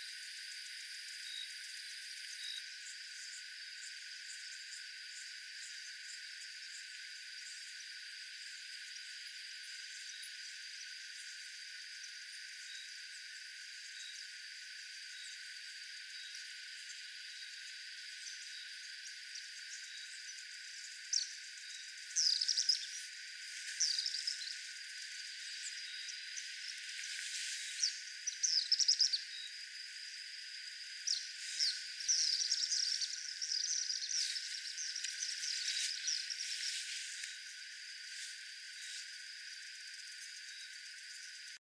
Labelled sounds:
Grey-rumped Swift (Chaetura cinereiventris)
- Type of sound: flight call